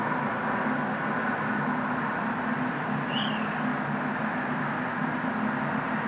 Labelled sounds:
Water Rail (Rallus aquaticus)
- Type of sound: nocturnal flight call
- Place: Złotniki/Zielona (near Złotniki), Poznański, Wielkopolskie, Poland
- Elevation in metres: 100
- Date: 2021-04-01 01:30